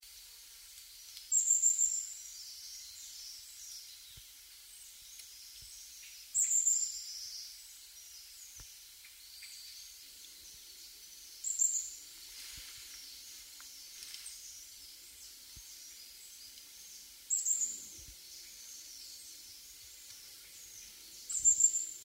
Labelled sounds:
Vernal Hanging Parrot (Loriculus vernalis)
- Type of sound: call
- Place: krishnapur Trail, North Goa, Goa, India
- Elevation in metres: 170
- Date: 2017-01-26 10:00